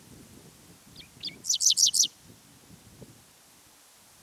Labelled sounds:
Dickcissel (Spiza americana)
- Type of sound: song
- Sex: male
- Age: adult
- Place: Prairie City, Jasper County, Iowa, United States
- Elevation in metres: 260
- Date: 2023-05-07 14:14
- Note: A Dickcissel singing on the prairie. It was breezy out there, and I applied a light high-pass filter to get rid of some of the wind noise